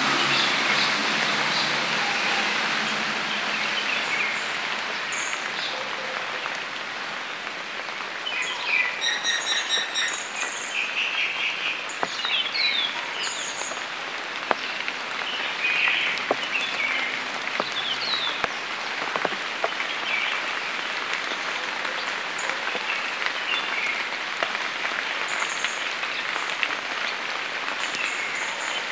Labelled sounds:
Common Myna (Acridotheres tristis)